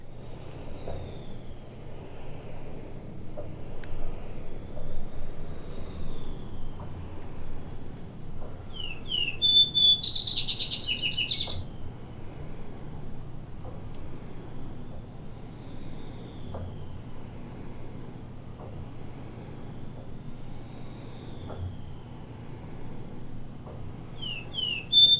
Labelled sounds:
Vesper Sparrow (Pooecetes gramineus)
- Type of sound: song
- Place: Kevin Rim, Toole County, Montana, United States
- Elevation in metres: 1200
- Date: 2015-07-08 11:47